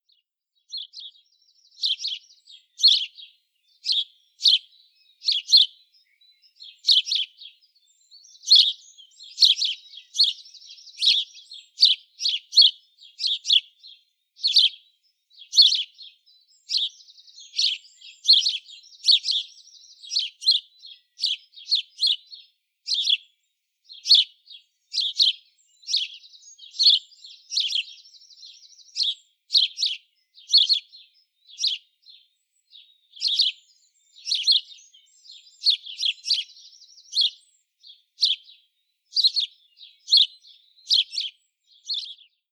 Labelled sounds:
House Sparrow (Passer domesticus)
- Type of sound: song
- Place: Am Eichförstchen, Ratingen-Lintorf, Nordrhein-Westfalen, Germany
- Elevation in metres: 40
- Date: 2017-04-14 06:17